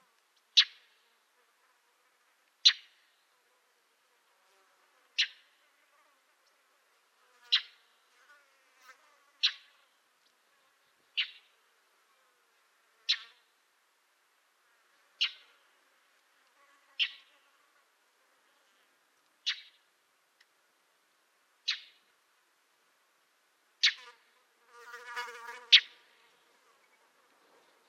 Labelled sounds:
Northern Mockingbird (Mimus polyglottos)
- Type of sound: call